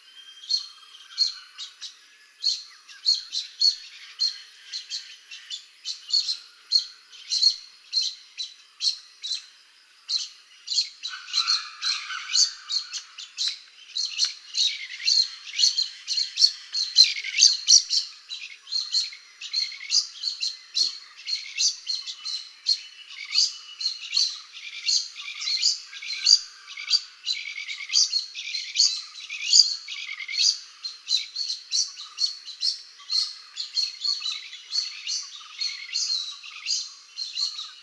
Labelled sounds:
Rufous Babbler (Argya subrufa)
- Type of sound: call